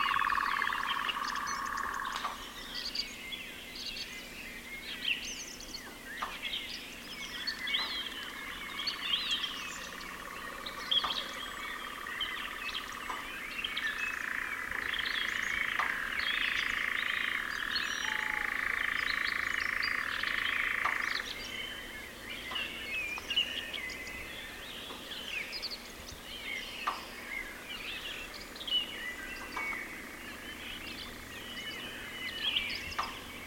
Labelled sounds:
European Nightjar (Caprimulgus europaeus)
- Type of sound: song